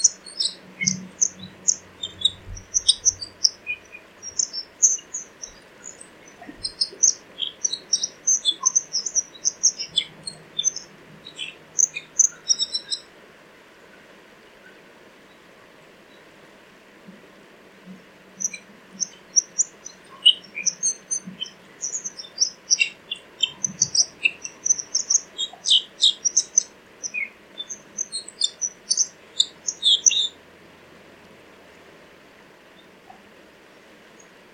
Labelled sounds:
White-throated Dipper (Cinclus cinclus)
- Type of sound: song